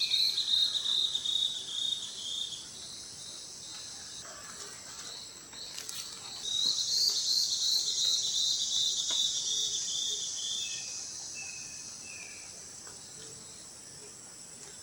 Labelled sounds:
Spotted Antbird (Hylophylax naevioides)
- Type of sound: song